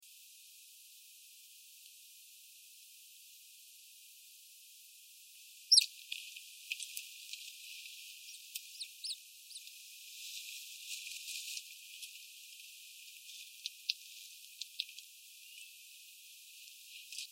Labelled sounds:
Long-trained Nightjar (Macropsalis forcipata)
- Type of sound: call, song
- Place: Campos do Jordao State Park, Sao Paulo state, Brazil
- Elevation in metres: 1630
- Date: 2010-08-25 20:30
- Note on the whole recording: In response playback